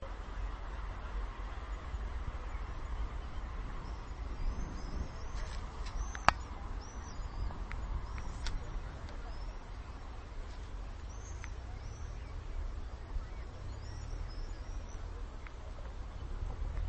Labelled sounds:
Common Swift (Apus apus)
- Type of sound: call, flight call
- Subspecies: apus
- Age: adult
- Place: Gmina Kęty (near Kęty), Powiat oświęcimski, Małopolskie, Poland
- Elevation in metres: 280
- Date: 2021-05-12 19:20
- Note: flying above the park near the river